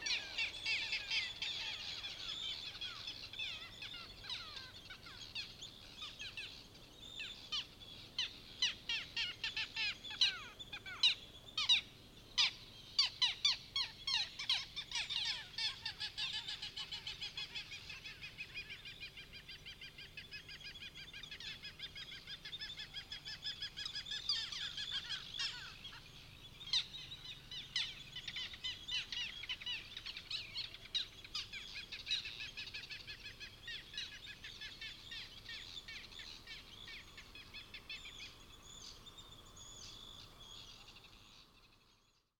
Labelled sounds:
Little Gull (Hydrocoloeus minutus)